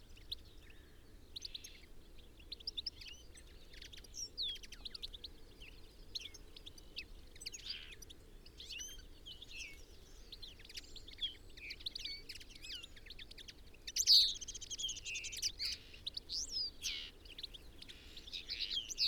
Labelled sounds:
European Goldfinch (Carduelis carduelis)
- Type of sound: call, flight call, song
- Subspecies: carduelis
- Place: Ryedale District (near Helperthorpe), North Yorkshire, England, United Kingdom
- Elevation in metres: 80
- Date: 2021-06-11 05:30